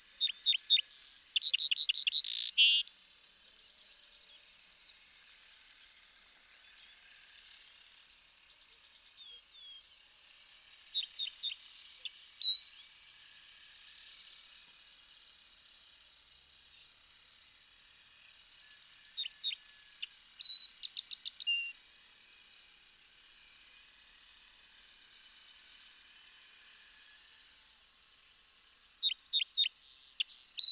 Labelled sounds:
Song Sparrow (Melospiza melodia)
- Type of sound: song
- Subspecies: mexicana
- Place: Mexico City, Federal District, laguna de San Gregorio Atpulco, Mexico
- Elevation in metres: 2200
- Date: 2019-06-16 09:00